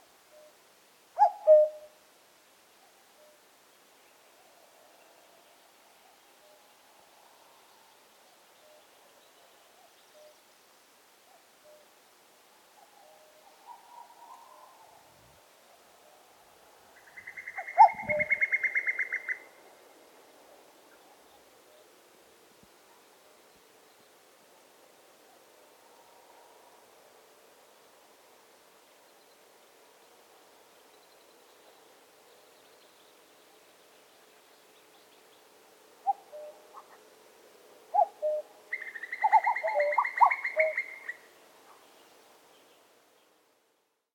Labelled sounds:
Common Cuckoo (Cuculus canorus)